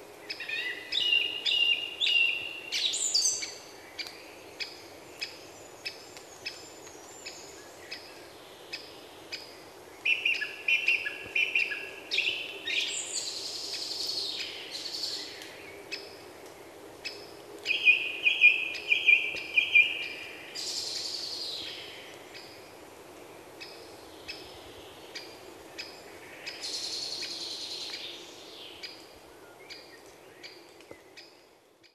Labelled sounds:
Song Thrush (Turdus philomelos)
- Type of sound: song